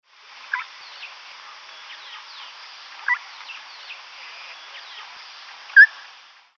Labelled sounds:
Moustached Turca (Pteroptochos megapodius)
- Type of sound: call
- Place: Parque Mahuida, Santiago, Region Metropolitana, Chile
- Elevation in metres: 850
- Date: 2006-09-24